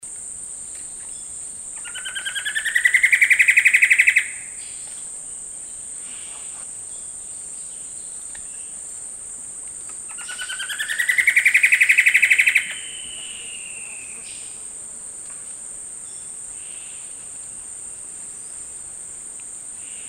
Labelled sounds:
Plumbeous Antbird (Myrmelastes hyperythrus)
- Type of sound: song
- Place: Musacarucha, Loreto, Peru
- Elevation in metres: 150
- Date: 2013-06-06 11:00